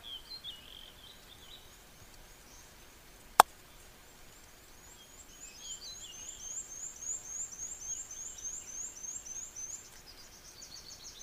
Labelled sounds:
Indochinese Bush Lark (Mirafra erythrocephala)
- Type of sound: song